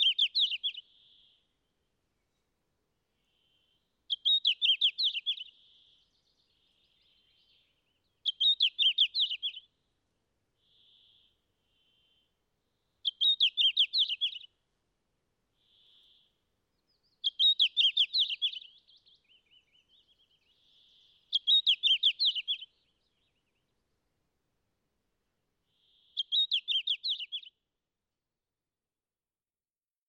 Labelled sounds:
Red-flanked Bluetail (Tarsiger cyanurus)
- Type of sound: song